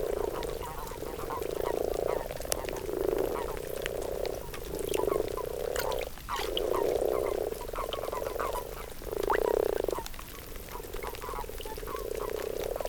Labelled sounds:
Common Frog (Rana temporaria)
- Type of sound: advertisement call